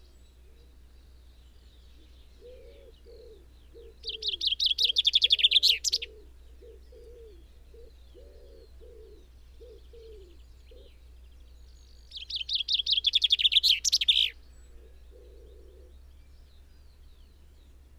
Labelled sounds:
Common Chaffinch (Fringilla coelebs)
- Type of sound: song